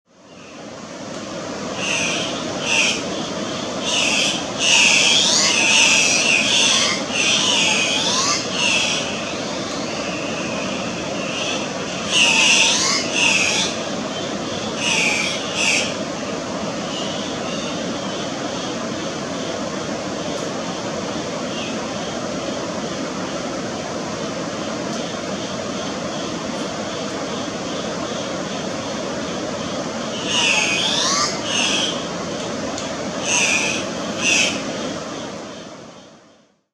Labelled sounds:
Andean Cock-of-the-rock (Rupicola peruvianus)
- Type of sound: song
- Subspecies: sanguinolentus
- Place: Cali, Valle del Cauca, Colombia
- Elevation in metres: 2100
- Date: 2018-01-14 15:30